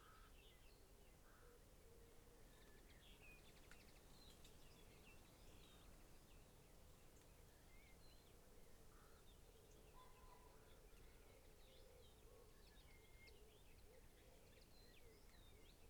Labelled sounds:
Common Linnet (Linaria cannabina)
- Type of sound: song